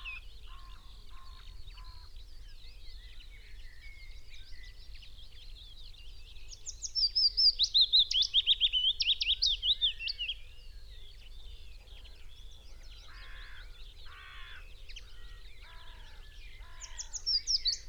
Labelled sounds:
Willow Warbler (Phylloscopus trochilus)
- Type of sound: song